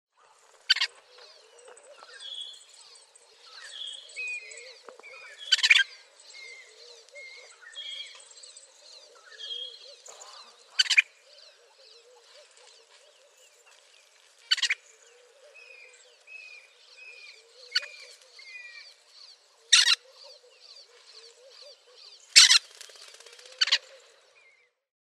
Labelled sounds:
Red-billed Buffalo Weaver (Bubalornis niger)